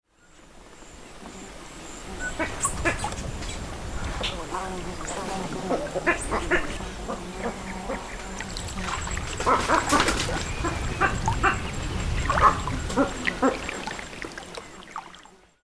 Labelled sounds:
Boat-billed Heron (Cochlearius cochlearius)
- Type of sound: call
- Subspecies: cochlearius
- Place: Orellana: Laguna Añangu ('Napo Wildlife Center'), s-bank Río Napo, Ecuador
- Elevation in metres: 225
- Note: Moore et al. 2013: Bird Sounds of Ecuador DVD At colony